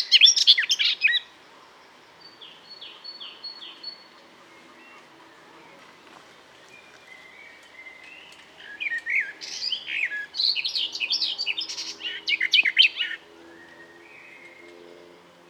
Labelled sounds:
Garden Warbler (Sylvia borin)
- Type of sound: song